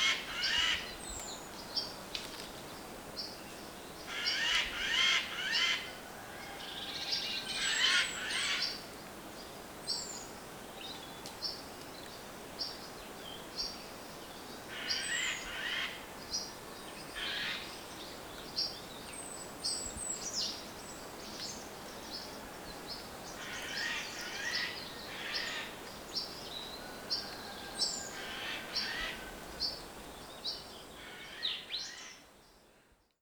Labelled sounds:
Eurasian Jay (Garrulus glandarius)
- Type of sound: call